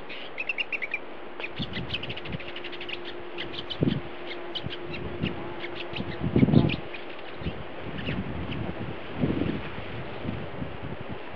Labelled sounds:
Paddyfield Warbler (Acrocephalus agricola)
- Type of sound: song